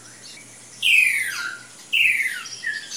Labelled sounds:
Cocoa Woodcreeper (Xiphorhynchus susurrans)
- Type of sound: call
- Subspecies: costaricensis
- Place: Los Chiles, Provincia de Alajuela, Costa Rica
- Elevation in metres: 40
- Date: 2019-07-18 08:10